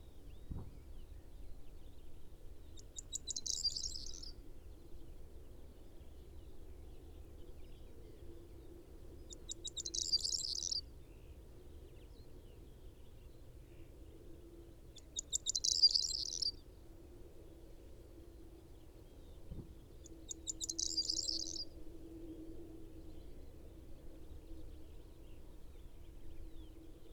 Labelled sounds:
Corn Bunting (Emberiza calandra)
- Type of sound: song
- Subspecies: calandra
- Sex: male
- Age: adult
- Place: Ryedale District, (near Helperthorpe), North Yorkshire, England, United Kingdom
- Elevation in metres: 90
- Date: 2020-06-01 07:54
- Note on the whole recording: Corn bunting song ... dpa 4060s in parabolic to MIxPre3 ... not edited ... background noise